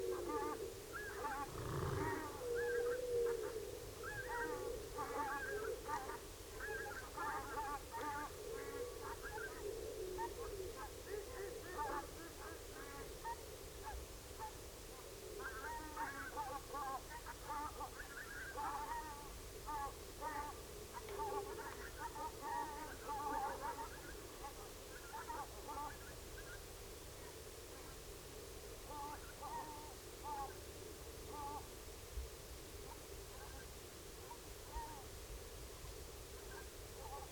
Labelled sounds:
Pink-footed Goose (Anser brachyrhynchus)
- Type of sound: nocturnal flight call